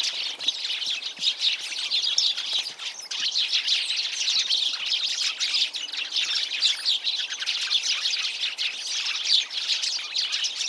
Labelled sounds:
Eurasian Tree Sparrow (Passer montanus)
- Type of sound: call